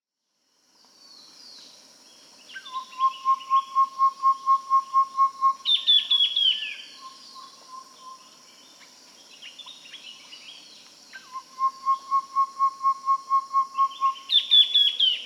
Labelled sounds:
Black-throated Babbler (Stachyris nigricollis)
- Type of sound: song
- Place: Ulu Muda, Kedah (nr Earth Lodge), Malaysia
- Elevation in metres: 120
- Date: 2018-03-22 08:30
- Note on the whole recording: Typical low-pitched whistled phrases responded to by a second bird with atypical high-pitched descending chuckles (which I assume is this same species.)